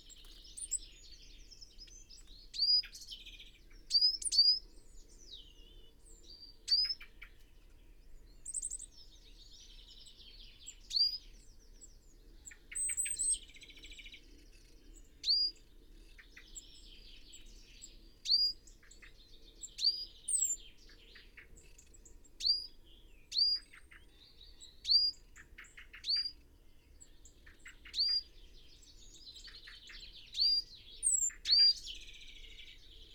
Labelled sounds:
Coal Tit (Periparus ater)